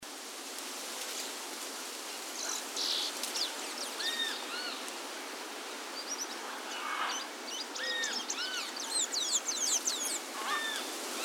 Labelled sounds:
Grey Seedeater (Sporophila intermedia)
- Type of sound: song
- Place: Hato Pinero, Cojedes, Venezuela
- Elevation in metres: 70
- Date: 2008-01-26 12:40
- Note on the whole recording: Natural song from a male low to ground in grass and scrub growth near Hacienda. Producing a fair amount of mimicry